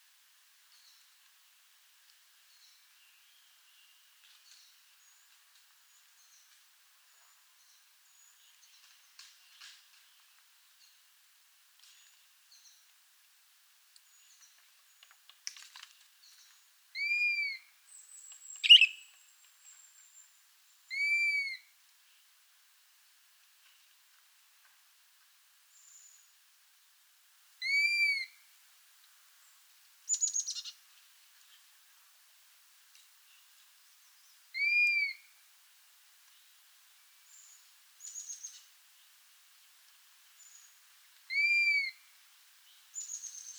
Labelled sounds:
Dusky-capped Flycatcher (Myiarchus tuberculifer)
- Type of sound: call